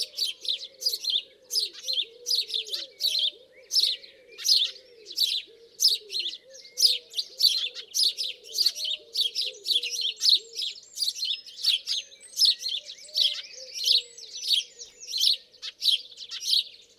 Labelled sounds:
House Sparrow (Passer domesticus)
- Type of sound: call